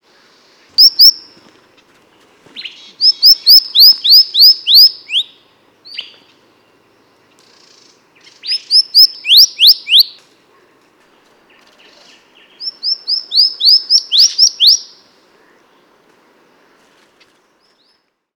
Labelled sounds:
Scarlet Minivet (Pericrocotus speciosus)
- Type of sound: alarm call
- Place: Phong Nha-Ke Bang National Park, Bo Trach District, Quang Binh province, Vietnam
- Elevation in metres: 260
- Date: 2013-01-13 07:32
- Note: Alarm for playback of Collared Owlet